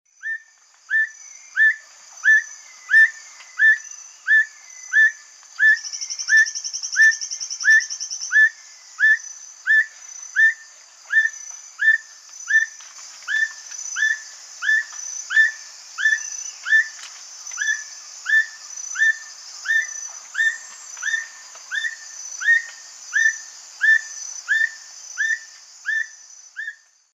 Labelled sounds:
Black Bushbird (Neoctantes niger)
- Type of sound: song
- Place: Sucumbíos: 'Sacha Lodge', n bank Río Napo, Ecuador
- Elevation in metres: 220